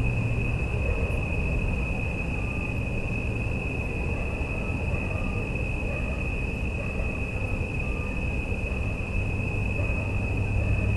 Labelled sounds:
Eurasian Scops Owl (Otus scops)
- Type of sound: song